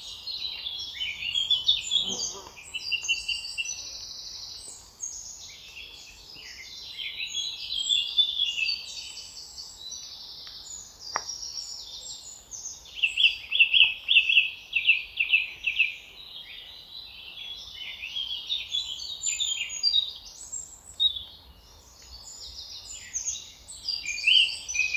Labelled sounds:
Song Thrush (Turdus philomelos)
- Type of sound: song